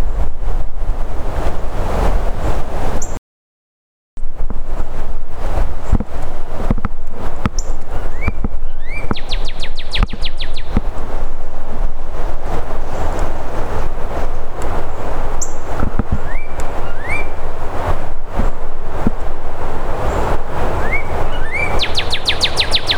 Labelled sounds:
Northern Cardinal (Cardinalis cardinalis)